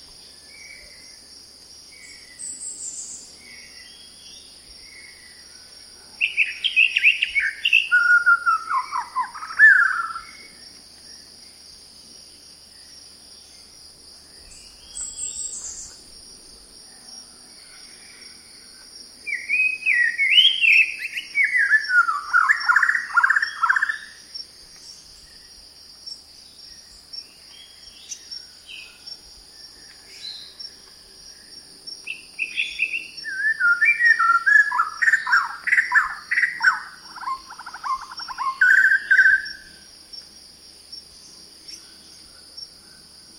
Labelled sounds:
White-crowned Shama (Copsychus stricklandii)